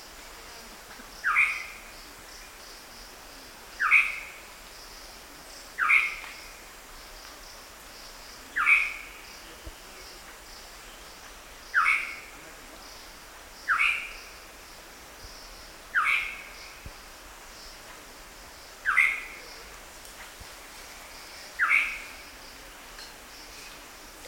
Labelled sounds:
Black-hooded Oriole (Oriolus xanthornus)
- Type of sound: song